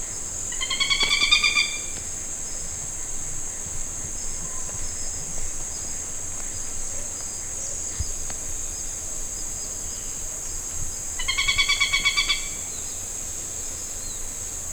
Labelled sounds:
Orange-breasted Falcon (Falco deiroleucus)
- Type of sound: call
- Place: Bosque de Guaduas - Finca Cuernavaca / Morelia, Caquetá, Colombia
- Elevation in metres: 240
- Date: 2023-08-27 07:30